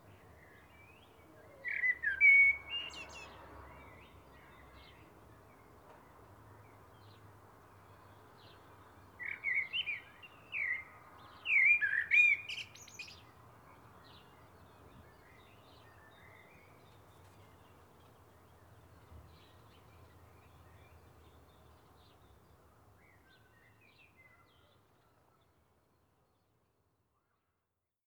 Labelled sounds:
Common Blackbird (Turdus merula)
- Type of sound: song